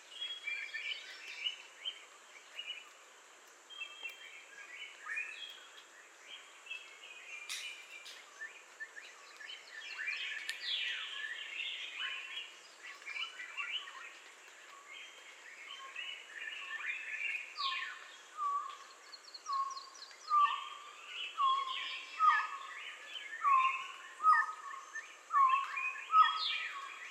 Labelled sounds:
Resplendent Quetzal (Pharomachrus mocinno)